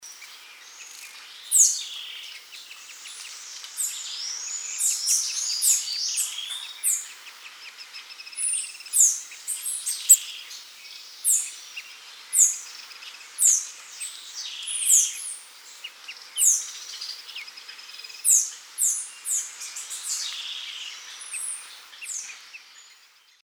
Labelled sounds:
Red-necked Tanager (Tangara cyanocephala)
- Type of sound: call
- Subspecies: cyanocephala
- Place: Ubatuba, SP. Praia Vermelha do Sul, Brazil
- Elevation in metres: 5
- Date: 2001-09-25 07:28
- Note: Several birds in a tree near a feeder